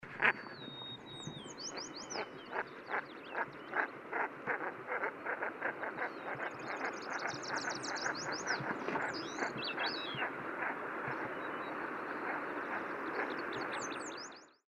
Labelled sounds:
Red-breasted Merganser (Mergus serrator)
- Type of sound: flight call
- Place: Teller road, Nome, Alaska, United States
- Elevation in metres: 10
- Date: 2016-06-01 07:30